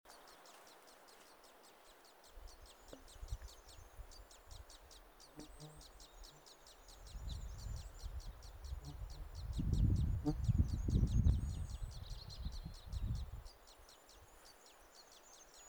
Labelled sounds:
Scottish Crossbill (Loxia scotica)
- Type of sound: begging call
- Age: juvenile
- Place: Ruighe an Aitinn, Obair Neithich, Highland, Scotland, United Kingdom
- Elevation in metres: 400
- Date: 2020-05-24 12:26
- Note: Begging juvenile being fed by an adult male